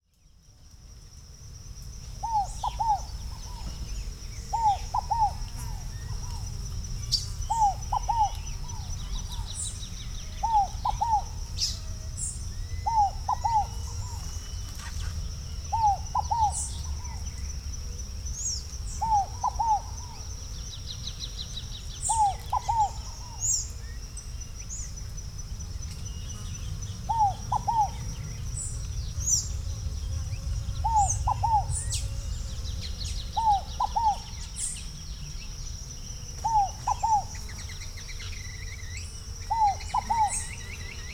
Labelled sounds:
Scaled Dove (Columbina squammata)
- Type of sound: song
- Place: Brasília, Distrito Federal, Brazil
- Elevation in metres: 950
- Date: 2024-02-24 08:51